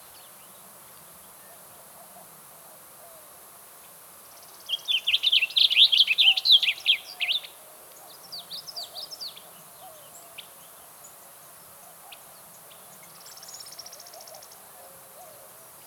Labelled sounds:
Blue Grosbeak (Passerina caerulea)
- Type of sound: song